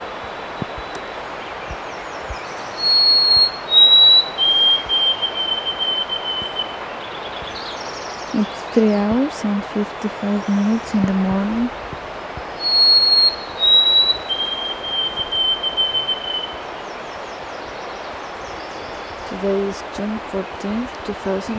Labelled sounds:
White-throated Sparrow (Zonotrichia albicollis)